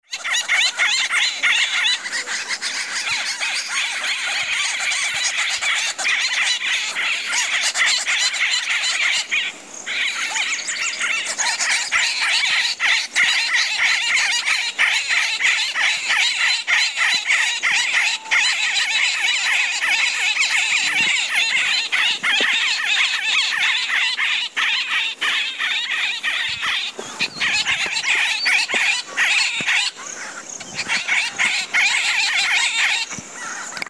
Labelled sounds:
Black-lored Babbler (Turdoides sharpei)
- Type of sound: call
- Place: Parike Wood, near Kibungo, SE Rwanda, Rwanda
- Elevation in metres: 1450
- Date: 2010-01-10 12:00